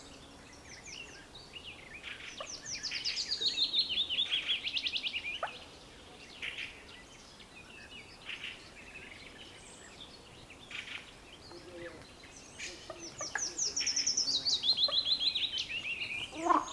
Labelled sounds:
Willow Warbler (Phylloscopus trochilus)
- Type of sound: song